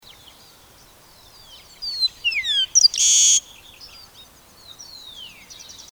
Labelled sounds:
Peruvian Meadowlark (Leistes bellicosus)
- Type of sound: song
- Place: Valle del rio Lluta, XV Region, Chile
- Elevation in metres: 160
- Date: 2015-09-29 09:00
- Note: song from a perch (distinct from the song emited during flying display)